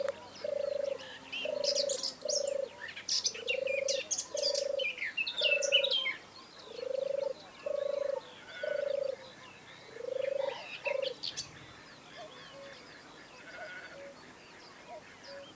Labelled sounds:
European Turtle Dove (Streptopelia turtur)
- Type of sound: song
- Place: Cherwell (near Oddington), Oxfordshire, England, United Kingdom
- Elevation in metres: 60
- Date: 2018-05-06 19:55